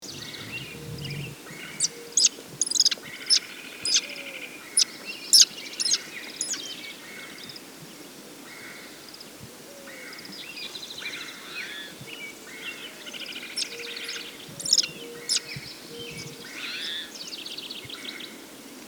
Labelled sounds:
Lewis's Woodpecker (Melanerpes lewis)
- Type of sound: call
- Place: Four Mile Draw Rd, Custer State Park, South Dakota, United States
- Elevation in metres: 1400
- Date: 2015-06-26 06:00